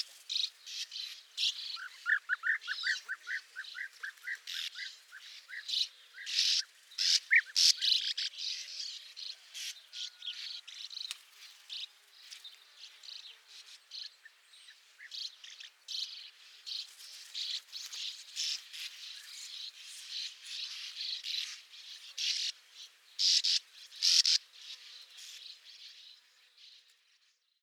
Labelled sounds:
Sand Martin (Riparia riparia)